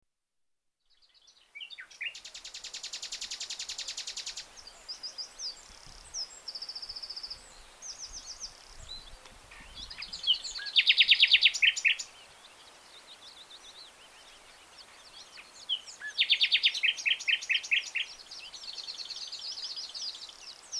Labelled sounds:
Common Nightingale (Luscinia megarhynchos)
- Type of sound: song
- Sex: male
- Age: adult
- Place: Dune reserve near Castricum, Noord-Holland, Netherlands
- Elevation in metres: 2
- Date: 2002-05-31 10:00